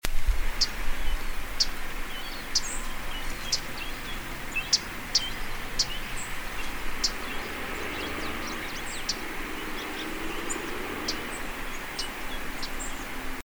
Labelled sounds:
Common Yellowthroat (Geothlypis trichas)